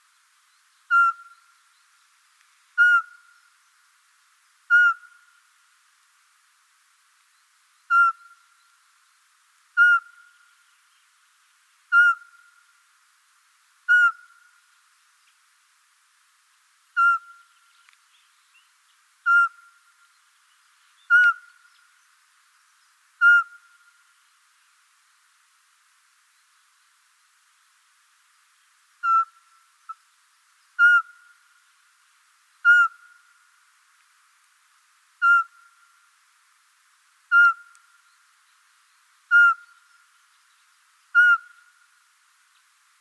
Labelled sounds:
Eurasian Pygmy Owl (Glaucidium passerinum)
- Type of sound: song